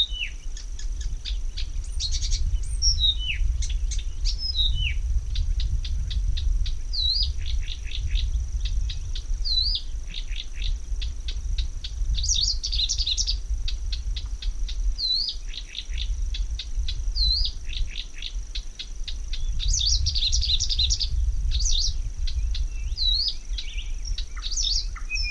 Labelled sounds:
Blyth's Reed Warbler (Acrocephalus dumetorum)
- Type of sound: song